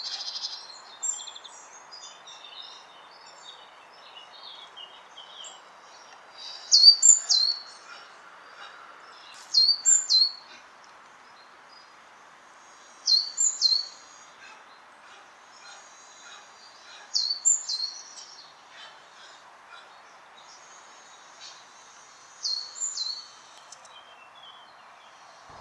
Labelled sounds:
Coal Tit (Periparus ater)
- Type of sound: call
- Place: Calçada de Monte Castro, São Vicente, Braga, Portugal
- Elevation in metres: 180
- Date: 2024-02-06 10:03